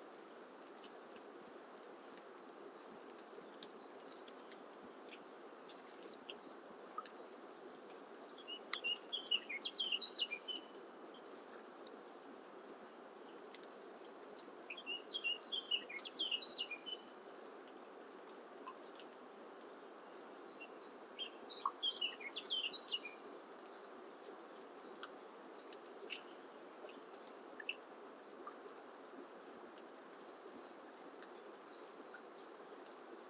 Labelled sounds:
Eurasian Blackcap (Sylvia atricapilla)
- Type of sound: song